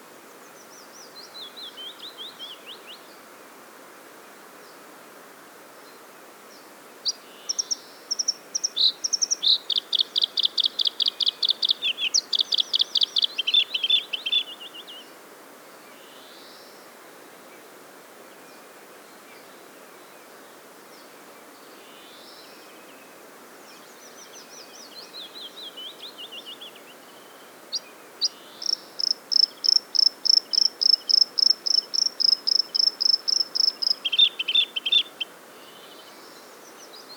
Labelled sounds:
Bluethroat (Luscinia svecica)
- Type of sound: song